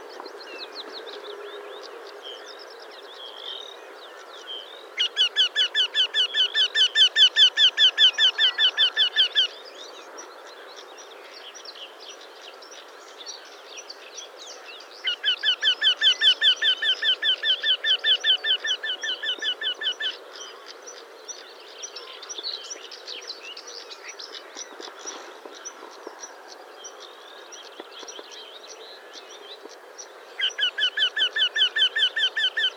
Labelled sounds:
Eurasian Wryneck (Jynx torquilla)
- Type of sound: song